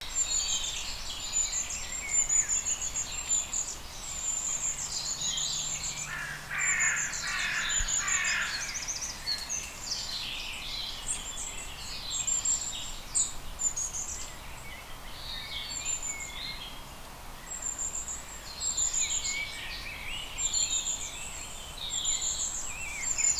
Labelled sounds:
Long-tailed Tit (Aegithalos caudatus)
- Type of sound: call
- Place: Welwyn Hatfield (near Hatfield), Hertfordshire, England, United Kingdom
- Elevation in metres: 80
- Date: 2023-06-04 06:37